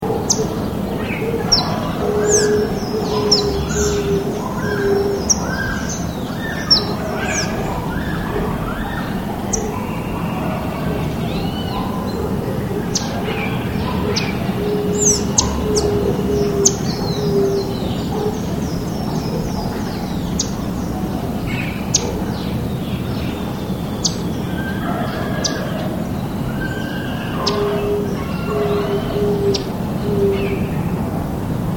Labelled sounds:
Eared Dove (Zenaida auriculata)
- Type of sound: song
- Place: Cochabamba City, Cochabamba, Bolivia
- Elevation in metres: 2600
- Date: 1995-11-26 6:30